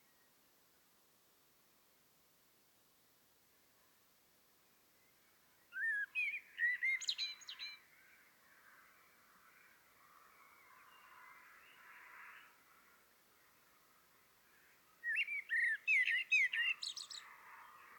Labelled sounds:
Common Blackbird (Turdus merula)
- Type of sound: song